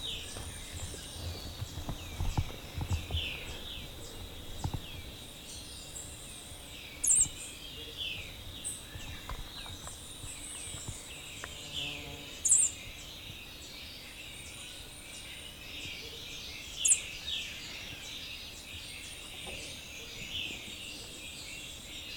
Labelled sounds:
Beryl-spangled Tanager (Tangara nigroviridis)